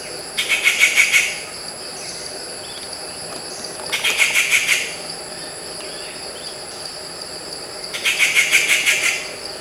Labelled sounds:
Rufous Treepie (Dendrocitta vagabunda)
- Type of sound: call
- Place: Nilambur, Malappuram, Kerala, India
- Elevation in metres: 30
- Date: 2013-10-20 16:30